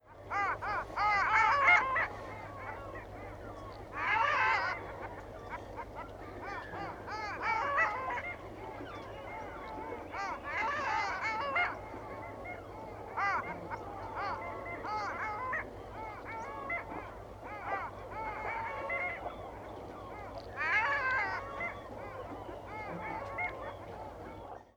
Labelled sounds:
Long-tailed Duck (Clangula hyemalis)
- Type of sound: song
- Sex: male
- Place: Hel, Powiat pucki, Pomorskie, Poland
- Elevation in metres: 0
- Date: 2023-03-19 15:33